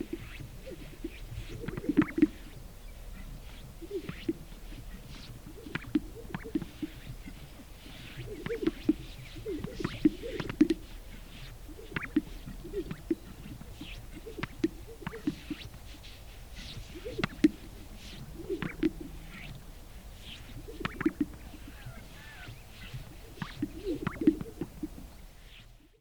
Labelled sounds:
Sage Grouse (Centrocercus urophasianus)
- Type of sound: song